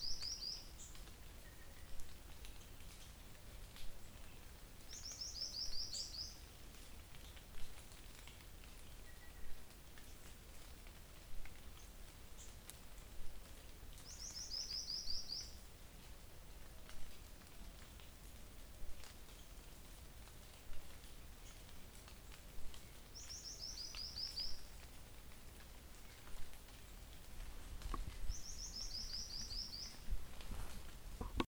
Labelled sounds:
Creamy-bellied Gnatcatcher (Polioptila lactea)
- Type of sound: song